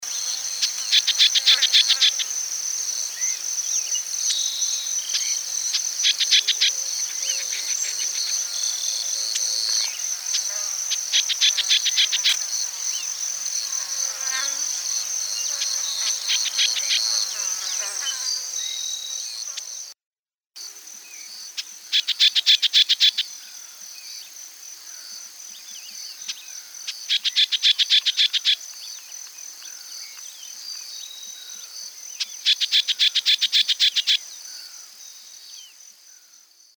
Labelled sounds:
Lesser Grass Finch (Emberizoides ypiranganus)
- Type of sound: song
- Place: Itirapina, SP, Brazil
- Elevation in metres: 750
- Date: 2002-12-20 06:58
- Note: Grassland with scattered bushes. Two cuts, natural and after playback